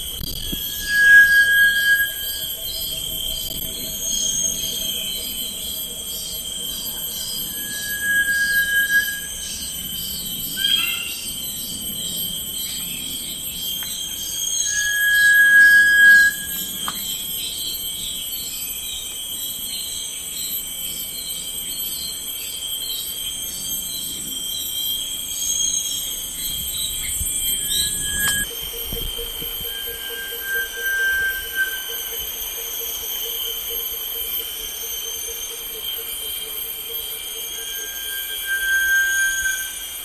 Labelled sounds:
Rail-babbler (Eupetes macrocerus)
- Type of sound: song
- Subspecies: macrocerus
- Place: Panti Bird Sanctuary, Johor, Malaysia
- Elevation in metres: 30
- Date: 2014-06-25 16:00